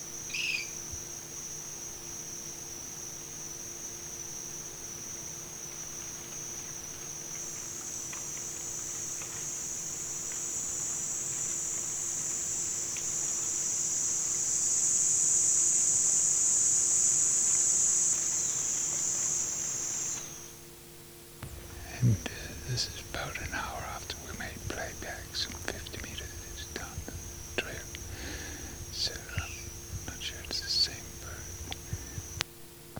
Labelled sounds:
Cinnamon-breasted Tody-Tyrant (Hemitriccus cinnamomeipectus)
- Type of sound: song